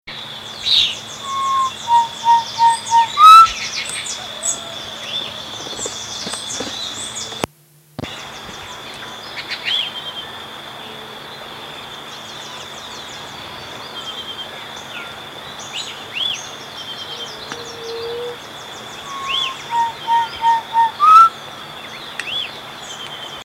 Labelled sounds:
Rufous-and-white Wren (Thryophilus rufalbus)
- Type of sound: song
- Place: 3km from the Ocana reserve, Colombia
- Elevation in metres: 1400
- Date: 2007-05-14
- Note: In scrub on steep hillside